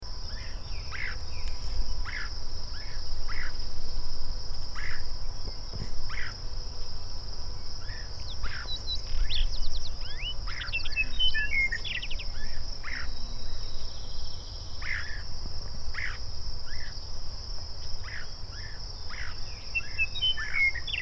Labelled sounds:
Red-headed Woodpecker (Melanerpes erythrocephalus)
- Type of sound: call
- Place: Tamarack Ranch SWA, E Sector, Logan County, Colorado, United States
- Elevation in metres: 1100
- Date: 2016-06-01 09:14
- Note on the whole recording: Extended cut of soft nest calls among family group in shelterbreak trees uphill from gallery forest